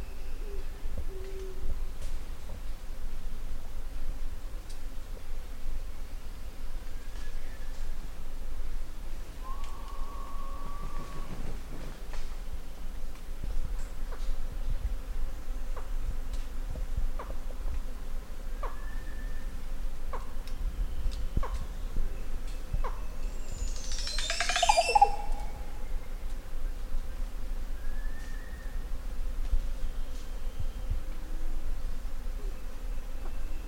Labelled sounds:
Olive Oropendola (Psarocolius bifasciatus)
- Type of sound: song